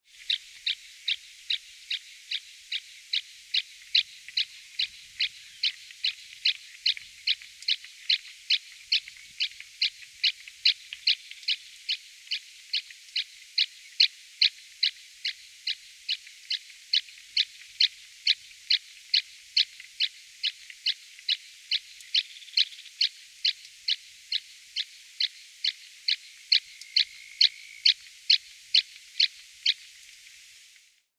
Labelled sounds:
Jalca Tapaculo (Scytalopus frankeae)